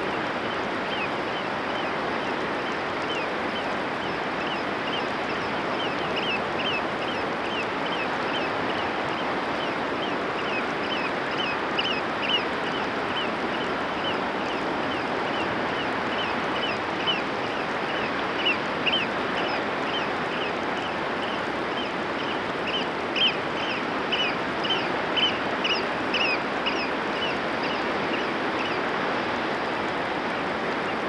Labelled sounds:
Eurasian Oystercatcher (Haematopus ostralegus)